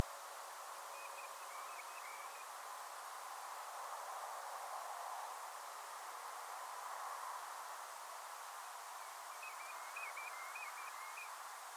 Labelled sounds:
European Golden Plover (Pluvialis apricaria)
- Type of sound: flight call, song
- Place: Maarn, Utrechtse Heuvelrug, Utrecht, Netherlands
- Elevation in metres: 10
- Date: 2018-04-23 23:30
- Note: Recorder runs all night in backgarden to record nocturnal migrants